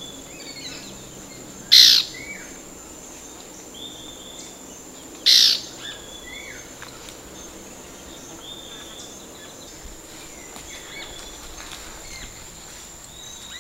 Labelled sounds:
Dusky Antbird (Cercomacroides tyrannina)
- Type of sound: call